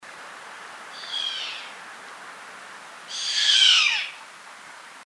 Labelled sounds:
Chimango Caracara (Milvago chimango)
- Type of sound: call
- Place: Puerto Montt city, Llanquihue, Los Lagos, Chile
- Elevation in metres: 2
- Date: 2020-02-24 20:17
- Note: DCB 797-3a